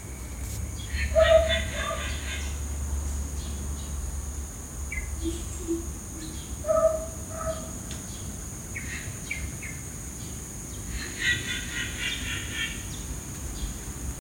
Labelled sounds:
Bornean Black Magpie (Platysmurus aterrimus)
- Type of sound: call
- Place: Stapok area of Batu Kawa, Bahagian Kuching, Sarawak, Malaysia
- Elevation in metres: 20
- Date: 2019-01-20 07:05